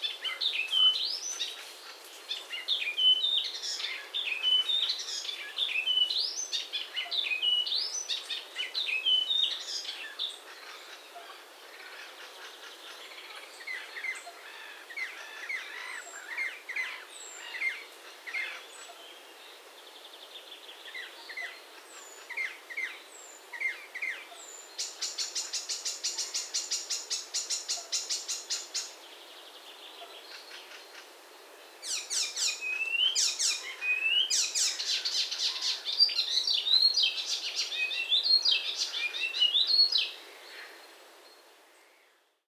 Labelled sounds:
Icterine Warbler (Hippolais icterina)
- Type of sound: song